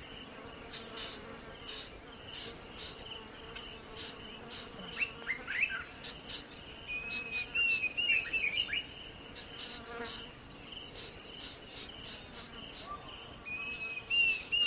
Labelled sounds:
Diederik Cuckoo (Chrysococcyx caprius)
- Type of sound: song